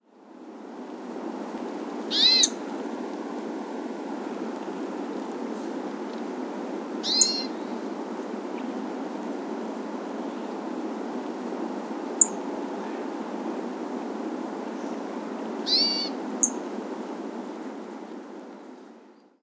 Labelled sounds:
Hermit Thrush (Catharus guttatus)
- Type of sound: call
- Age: adult
- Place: Los Osos, Montana de Oro Campground, San Luis Obispo County, California, United States
- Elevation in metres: 20
- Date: 2020-11-14 10:00